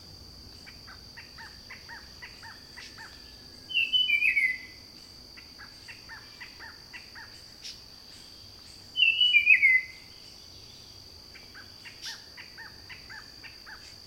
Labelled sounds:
White-breasted Wood Wren (Henicorhina leucosticta)
- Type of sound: song
- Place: Hotel Tinamú Birding Nature Reserve, Colombia
- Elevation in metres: 1000
- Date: 2016-05-11 08:00
- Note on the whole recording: Understory and ground- secondary growth-Adult